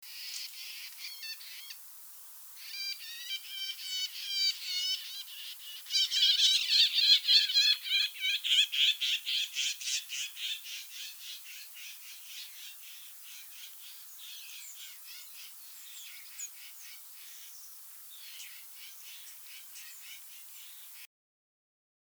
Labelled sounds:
Great Grey Shrike (Lanius excubitor)
- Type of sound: alarm call
- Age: adult
- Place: Zellsee S, near Paterzell, Weilheim-Schongau, Oberbayern, Bayern, Germany
- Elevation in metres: 600
- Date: 2019-10-18 09:51
- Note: when recording on a little embankment inmidst the reed, I heard these very nasal voices of at least two birds and saw one disappearing in the reed. In our regio last weeks some Lanius excubitors have appeared as winter guests. Cut of a Longer recording (